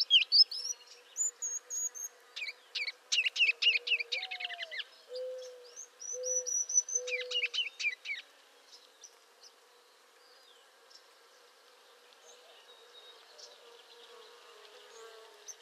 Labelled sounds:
Ruby-crowned Kinglet (Corthylio calendula)